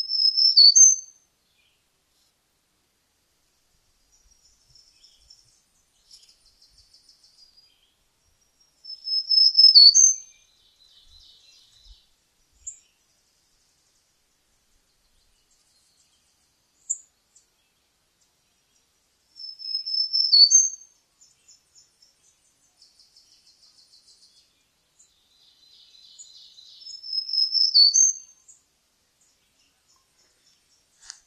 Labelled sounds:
Black-throated Green Warbler (Setophaga virens)
- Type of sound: song